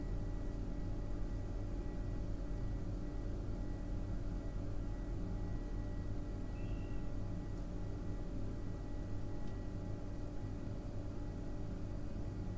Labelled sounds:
Water Rail (Rallus aquaticus)
- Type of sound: nocturnal flight call
- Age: adult
- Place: Kinnaird Castle, near Brechin, United Kingdom
- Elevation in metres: 20
- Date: 2020-05-21 00:00